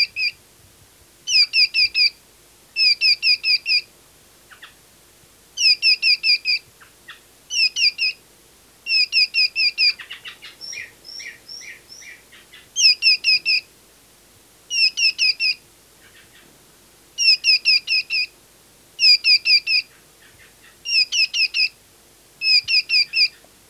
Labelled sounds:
Paramillo Tapaculo (Scytalopus canus)